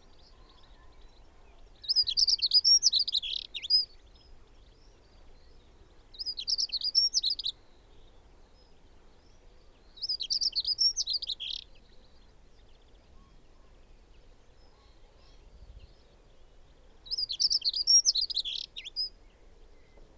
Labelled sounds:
Dunnock (Prunella modularis)
- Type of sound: song